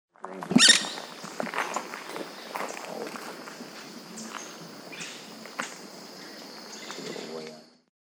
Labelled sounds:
Olive-throated Parakeet (Eupsittula nana)
- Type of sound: flight call
- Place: San Juan Bautista Valle Nacional, San Juan Bautista Valle Nacional, Oaxaca, Mexico
- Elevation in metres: 220
- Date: 2017-12-20 07:00